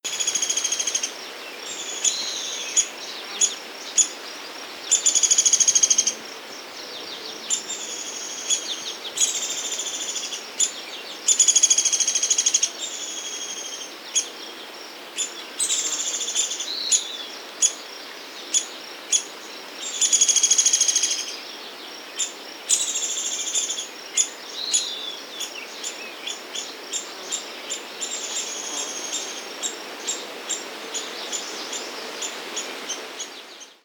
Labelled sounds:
Downy Woodpecker (Dryobates pubescens)
- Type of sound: call, song
- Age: juvenile
- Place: Porcupine Creek, 6 km E of St. Marie, Valley County, Montana, United States
- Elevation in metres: 750
- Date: 2015-06-21
- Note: Field Number: MT2015 JRS 12; recently fledged juveniles; mature riparian forest